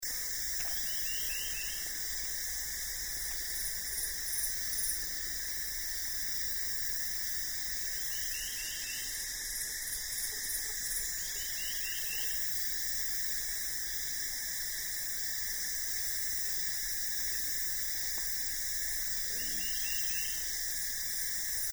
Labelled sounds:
Pale-blue Monarch (Hypothymis puella)
- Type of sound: song
- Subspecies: blasii
- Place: north of Kawalu, Peleng (site 1), Indonesia
- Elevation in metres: 50
- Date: 2011-06-25 09:00